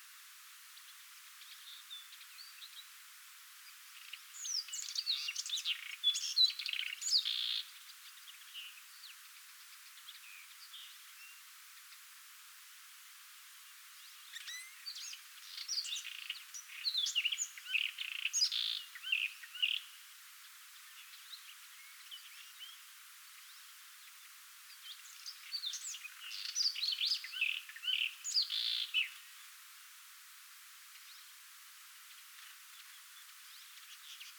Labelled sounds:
White-throated Robin (Irania gutturalis)
- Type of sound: song